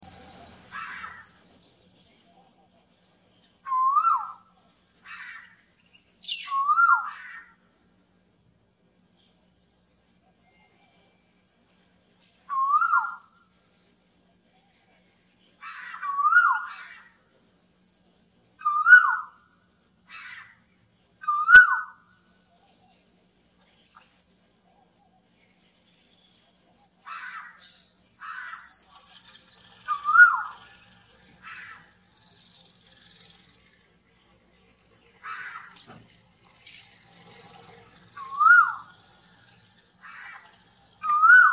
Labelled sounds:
Asian Koel (Eudynamys scolopaceus)
- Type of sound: call
- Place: Patan, Patan, Gujarat, India
- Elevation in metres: 90
- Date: 2018-04-25 17:03
- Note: Many commoners including this male Asian Koel regularly visited our makeshift water pots due to summer season